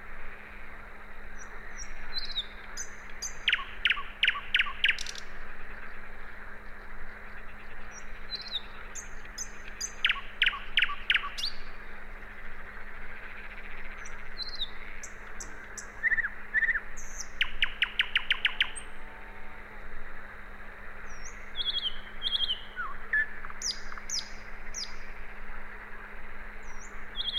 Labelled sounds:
Thrush Nightingale (Luscinia luscinia)
- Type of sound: song